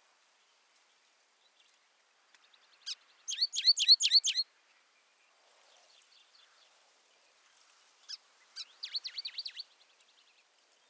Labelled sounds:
Canyon Towhee (Melozone fusca)
- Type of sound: song